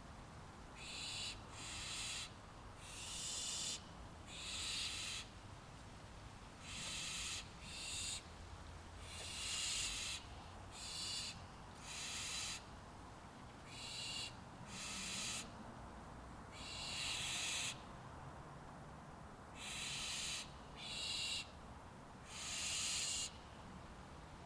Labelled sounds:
Western Barn Owl (Tyto alba)